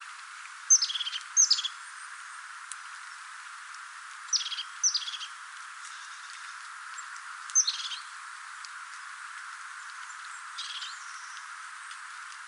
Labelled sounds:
European Crested Tit (Lophophanes cristatus)
- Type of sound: alarm call
- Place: Augsburg, Siebentischwald, east Siebenbrunner Quellflur, Germany
- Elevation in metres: 500
- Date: 2014-10-15 09:00